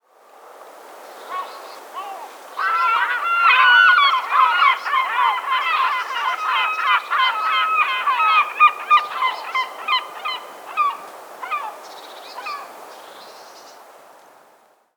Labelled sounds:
European Herring Gull (Larus argentatus)
- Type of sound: flight call, song
- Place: Östersundom, Helsinki, Uusimaa, Finland
- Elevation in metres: 10
- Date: 2021-03-04 09:40
- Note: A flock of four birds calling high in the sky